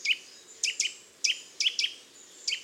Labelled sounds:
Eurasian Nuthatch (Sitta europaea)
- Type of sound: call
- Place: Raizeux, Yvelines, Île-de-France, France
- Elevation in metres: 140
- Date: 2020-06-10 10:30